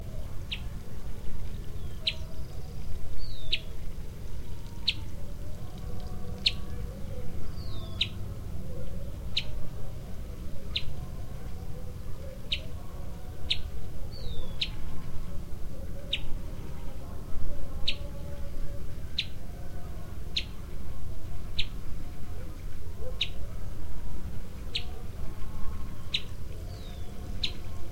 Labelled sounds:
Hepatic Tanager (Piranga hepatica)
- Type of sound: call
- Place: San Augustin Etla, camino al bosque, Mexico
- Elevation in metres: 1900
- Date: 2014-03-02 07:30